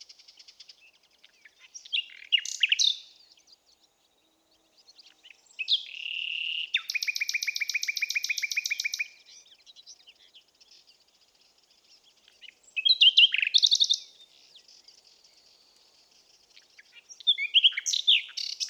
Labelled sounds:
Common Nightingale (Luscinia megarhynchos)
- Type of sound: song